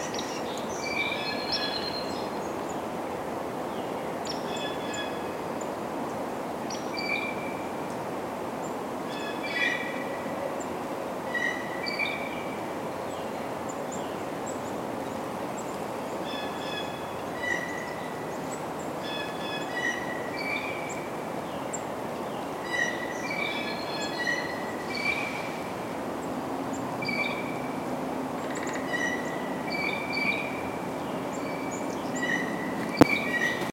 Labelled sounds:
Blue Jay (Cyanocitta cristata)
- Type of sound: song